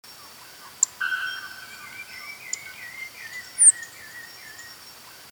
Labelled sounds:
Rufous-bellied Thrush (Turdus rufiventris)
- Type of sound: call
- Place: Reserva Volta Velha, Itapoá, SC, Brazil
- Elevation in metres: 0
- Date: 2002-08-29 12:29
- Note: restinga forest - descending call